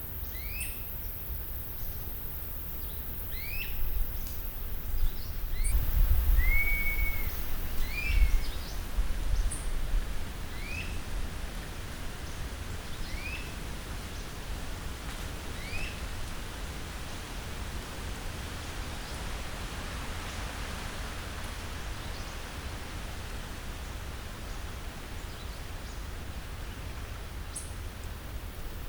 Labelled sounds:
Rufous Mourner (Rhytipterna holerythra)
- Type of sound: song